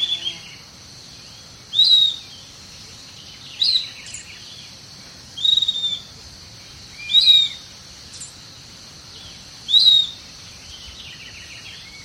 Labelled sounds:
Piratic Flycatcher (Legatus leucophaius)
- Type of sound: song